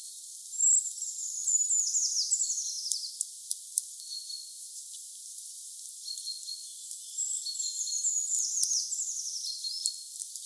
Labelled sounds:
Eurasian Treecreeper (Certhia familiaris)
- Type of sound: song
- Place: Parco Nazionale dell'Appennino Lucano Val d'Agri - Lagonegrese, Potenza, Basilicata, Italy
- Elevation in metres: 1300
- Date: 2015-04-05 10:30